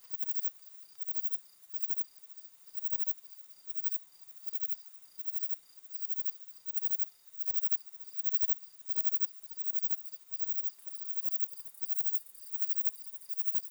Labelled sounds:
Grey Bush-Cricket (Platycleis albopunctata)
- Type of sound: calling song
- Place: Arrondissement de Prades (near Latour-de-Carol), Pyrénées-Orientales, Occitanie, France
- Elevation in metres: 1500
- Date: 2023-07-19 20:00